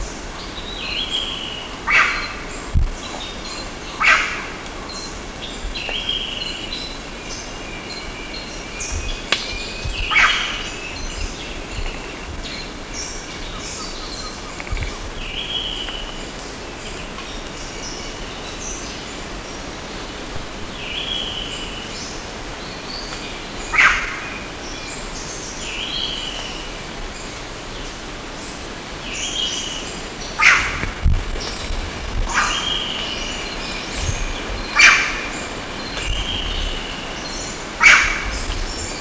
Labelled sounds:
Red-rumped Cacique (Cacicus haemorrhous)
- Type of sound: call
- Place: Noel Kempff Mercado National Park, Los Fierros, Bolivia
- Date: 2002-11-05 07:00